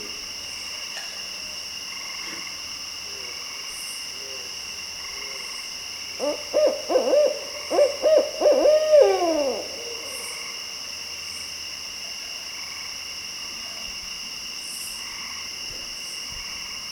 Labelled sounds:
Barred Owl (Strix varia)
- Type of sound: call